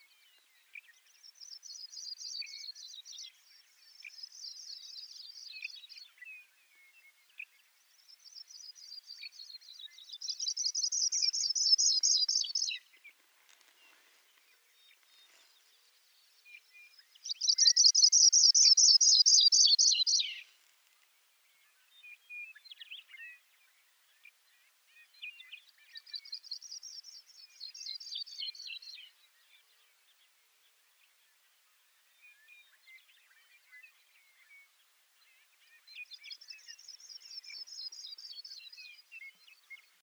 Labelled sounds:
Sprague's Pipit (Anthus spragueii)
- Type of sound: flight song